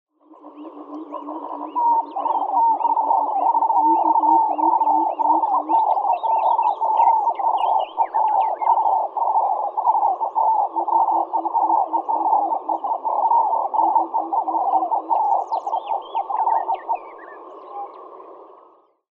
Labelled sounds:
Ross's Turaco (Tauraco rossae)
- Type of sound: song
- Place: Kawambwa area, Luapula province, Zambia
- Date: 2016-09-17 06:30